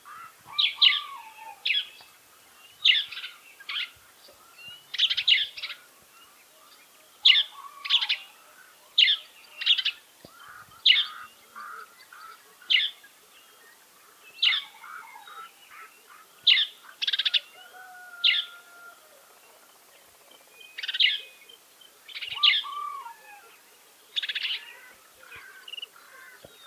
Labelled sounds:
Southern Grey-headed Sparrow (Passer diffusus)
- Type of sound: call
- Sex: female
- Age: adult
- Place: City of Matlosana (near Klerksdorp), Southern DC, North West, South Africa
- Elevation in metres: 1400
- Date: 2020-11-25 06:30
- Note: Calling from ground along gravel road